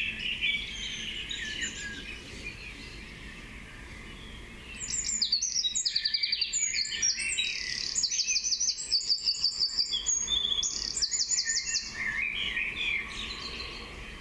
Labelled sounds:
Eurasian Wren (Troglodytes troglodytes)
- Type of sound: song